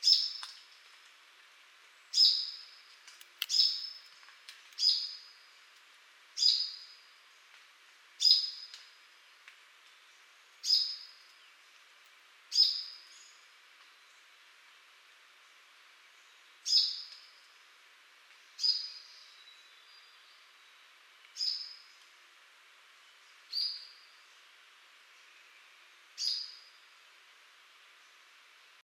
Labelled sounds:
Tawny-throated Leaftosser (Sclerurus mexicanus)
- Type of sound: call